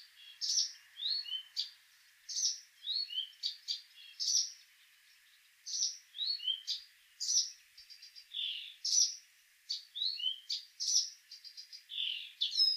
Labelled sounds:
Blyth's Reed Warbler (Acrocephalus dumetorum)
- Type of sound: song